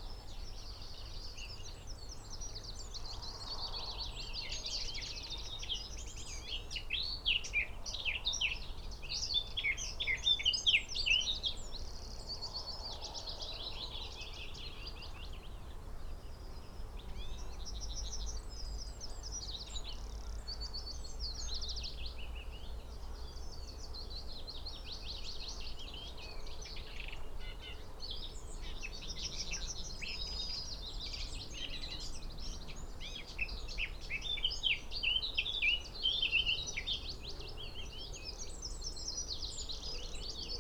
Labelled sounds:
Eurasian Blackcap (Sylvia atricapilla)
- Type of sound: song